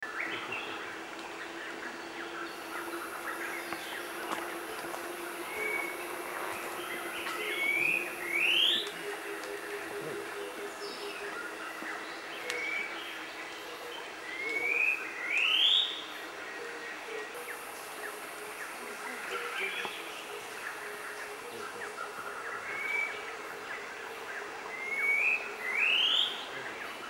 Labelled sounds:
Fraser's Rufous Thrush (Stizorhina fraseri)
- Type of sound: song
- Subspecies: vulpina
- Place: Mabira forest, Uganda
- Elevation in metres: 1200
- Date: 2002-08-07 09:00
- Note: Singing from mid-canopy tree